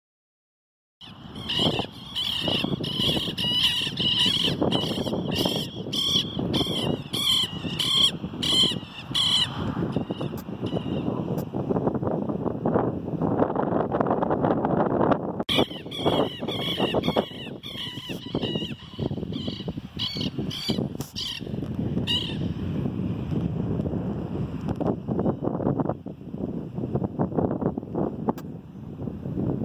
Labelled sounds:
Southern Lapwing (Vanellus chilensis)
- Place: Carretera Austral / Puente Chamiza (near Chamiza), Llanquihue, Los Lagos, Chile
- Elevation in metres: 10
- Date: 2020-07-24 12:49